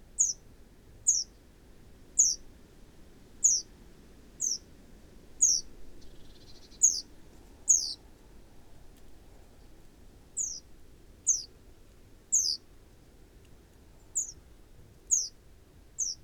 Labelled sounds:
Great Tit (Parus major)
- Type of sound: call